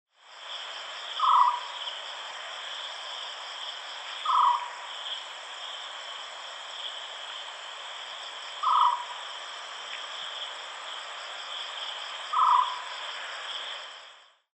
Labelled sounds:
Oriental Scops Owl (Otus sunia)